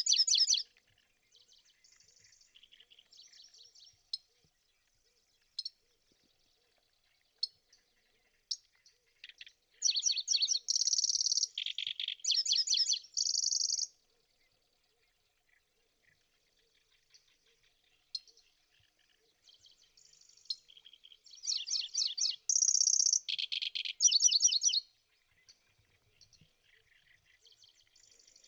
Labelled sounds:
Pallas's Grasshopper Warbler (Helopsaltes certhiola)
- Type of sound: song